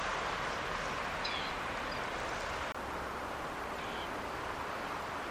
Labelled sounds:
Dartford Warbler (Curruca undata)
- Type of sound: alarm call
- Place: Plouézec, Côtes-d'Armor, Bretagne, France
- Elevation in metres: 50
- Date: 2020-09-28 11:30
- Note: In a blackthorn bush